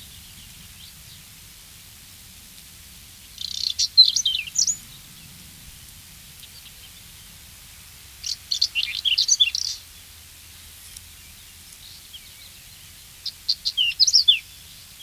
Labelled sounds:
Whinchat (Saxicola rubetra)
- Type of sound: song